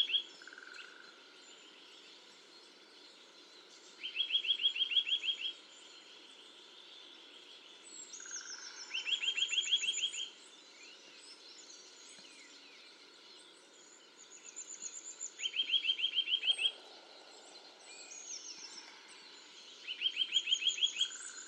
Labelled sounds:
Eurasian Nuthatch (Sitta europaea)
- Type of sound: song